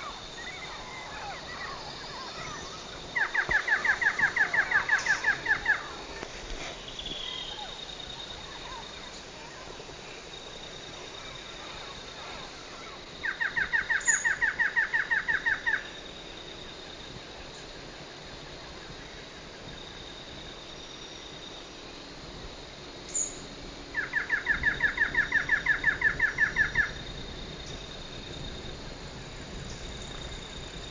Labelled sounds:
Variable Antshrike (Thamnophilus caerulescens)
- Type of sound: song